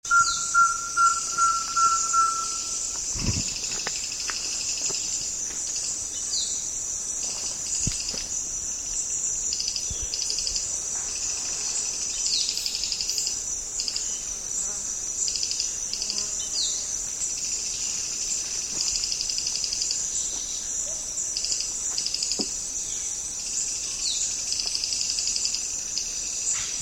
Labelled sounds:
Rusty-belted Tapaculo (Liosceles thoracicus)
- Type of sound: song
- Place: Explor Napo Lodge, Peru
- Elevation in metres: 110
- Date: 2008-11-25 11:30